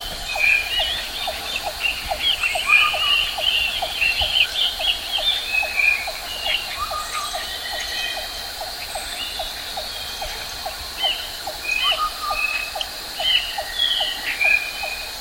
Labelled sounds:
Cinereous Bulbul (Hemixos cinereus)
- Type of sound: call
- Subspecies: connectens
- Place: Bakalalan, Sarawak, Borneo, Malaysia
- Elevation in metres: 1200
- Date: 2014-11-04 15:00